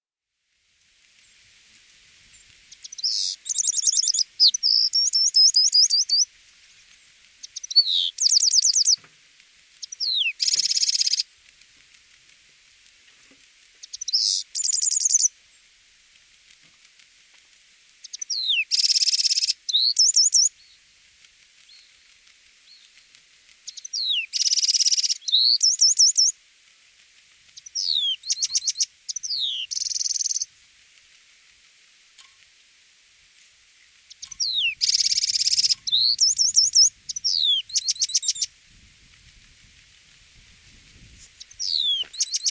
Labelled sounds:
Grass Wren (Cistothorus platensis)